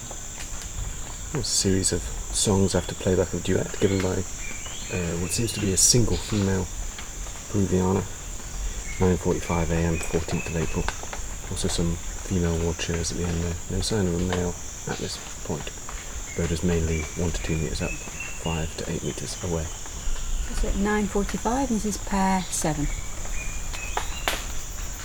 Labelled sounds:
Peruvian Warbling Antbird (Hypocnemis peruviana)
- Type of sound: song